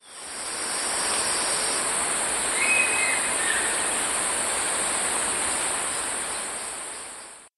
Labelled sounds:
Javan Hawk-Eagle (Nisaetus bartelsi)
- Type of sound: call
- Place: Gede Pangrango National Park, West Java Province, Java, Indonesia
- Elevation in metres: 1700
- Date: 2009-05-31 09:30